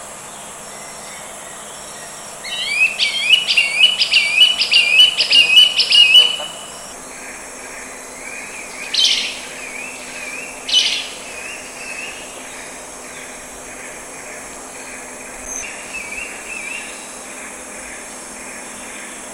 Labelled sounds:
Dusky Broadbill (Corydon sumatranus)
- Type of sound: call
- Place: Borneo Rainforest Lodge, Danum Valley, Sabah, Borneo, Malaysia
- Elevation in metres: 170
- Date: 2015-09-02 09:30